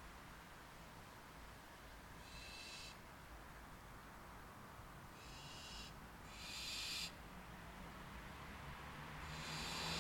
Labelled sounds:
Western Barn Owl (Tyto alba)